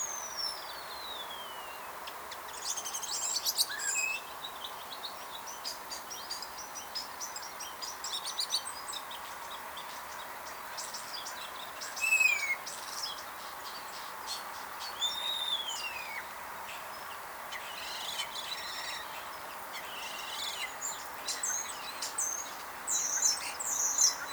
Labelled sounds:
Common Starling (Sturnus vulgaris)